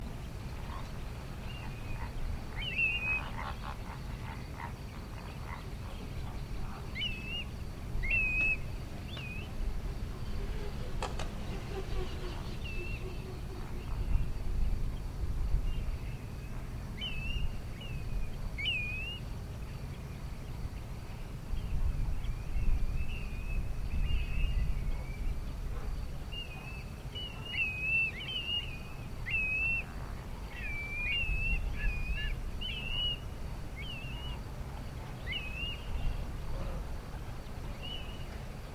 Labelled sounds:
Grey Plover (Pluvialis squatarola)
- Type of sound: call
- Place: Walvis Bay, Erongo Region, Namibia
- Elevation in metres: 0
- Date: 2016-10-20 02:00